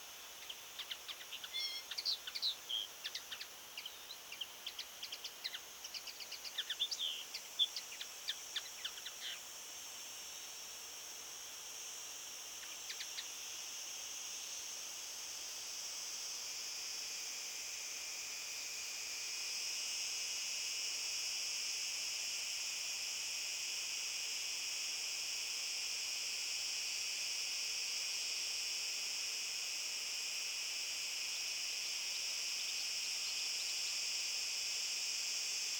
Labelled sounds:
Common Linnet (Linaria cannabina)
- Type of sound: song